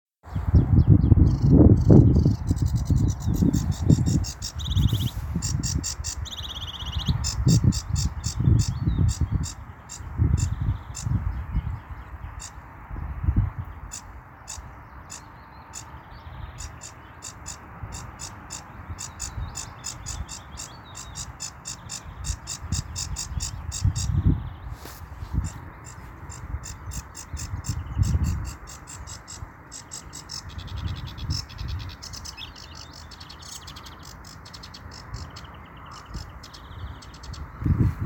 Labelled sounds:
Sedge Warbler (Acrocephalus schoenobaenus)
- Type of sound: song
- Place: Leeuwarden, Leeuwarden, Friesland, Netherlands
- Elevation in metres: 0
- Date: 2021-05-01 15:10